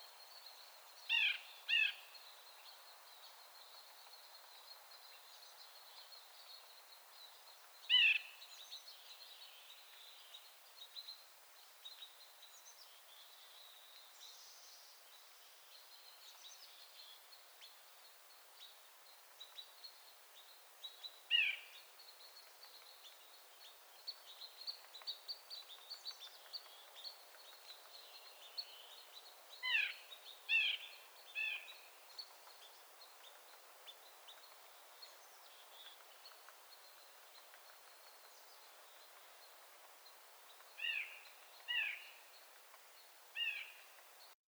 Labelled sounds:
White-breasted Nuthatch (Sitta carolinensis)
- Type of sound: call